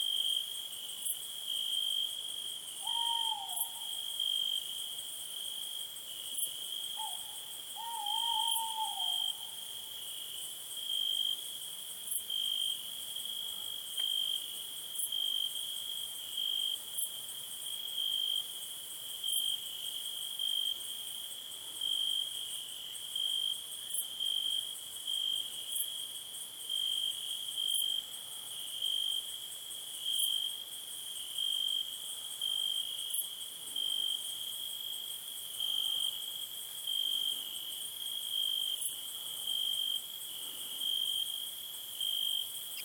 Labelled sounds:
Tawny Owl (Strix aluco)
- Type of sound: song